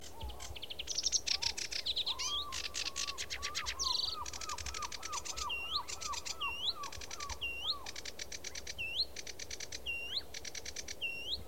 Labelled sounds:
Sedge Warbler (Acrocephalus schoenobaenus)
- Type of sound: song
- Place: Straumsbukta, Norway
- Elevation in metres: 25
- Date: 2011-06-24 00:30
- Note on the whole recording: MIC Behringer C2 in parabole